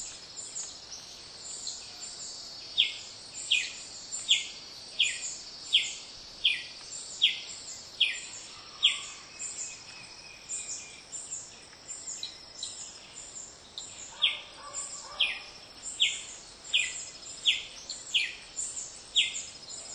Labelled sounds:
Ruby-crowned Tanager (Tachyphonus coronatus)